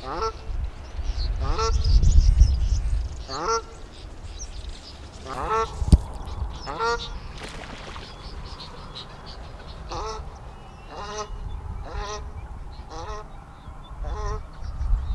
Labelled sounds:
South African Shelduck (Tadorna cana)
- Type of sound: call